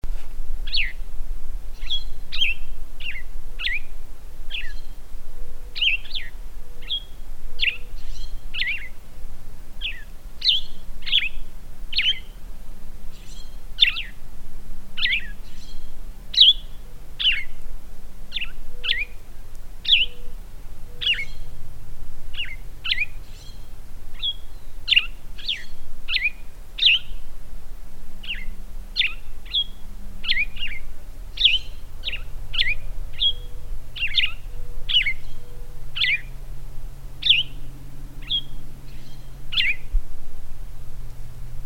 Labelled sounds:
Grey Vireo (Vireo vicinior)
- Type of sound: song
- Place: Yellowjacket Canyon, Montezuma County, Colorado, United States
- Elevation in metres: 1500
- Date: 2014-05-31 09:15
- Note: Sample of song from one of two contending birds. Habitat is arid pinyon/juniper woodland uphill from a riparian corridor